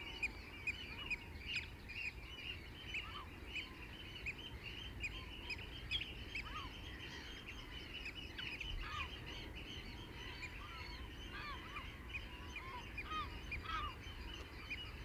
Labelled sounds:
Eurasian Oystercatcher (Haematopus ostralegus)
- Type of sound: call